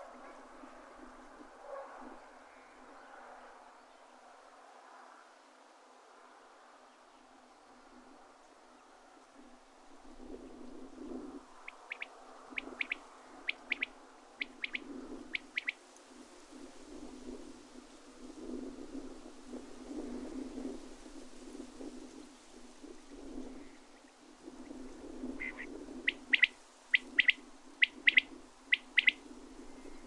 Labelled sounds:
Common Quail (Coturnix coturnix)
- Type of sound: song